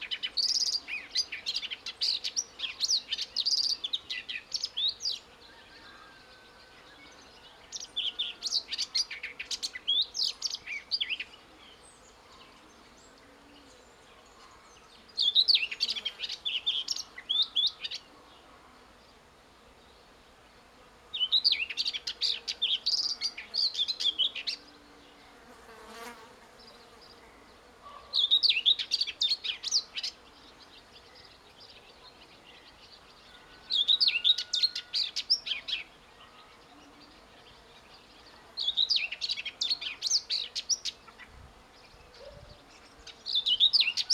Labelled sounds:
Common Whitethroat (Curruca communis)